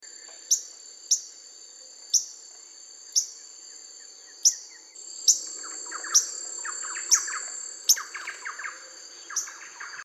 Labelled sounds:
Silver-beaked Tanager (Ramphocelus carbo)
- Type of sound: call
- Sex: male
- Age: adult
- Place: RN Chuchini, Beni Department, Bolivia
- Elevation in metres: 150
- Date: 2021-11-10 05:38